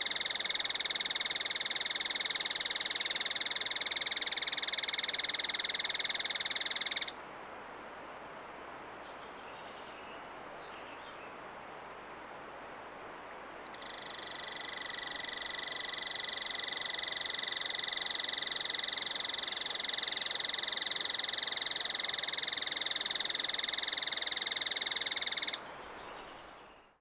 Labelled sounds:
Trilling Tapaculo (Scytalopus parvirostris)
- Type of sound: song